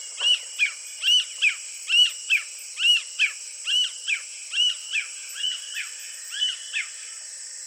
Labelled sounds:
Pacific Baza (Aviceda subcristata)
- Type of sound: call
- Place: Kota Waisai, Kabupaten Raja Ampat, Papua Barat, Indonesia
- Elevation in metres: 30
- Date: 2017-09-05 10:30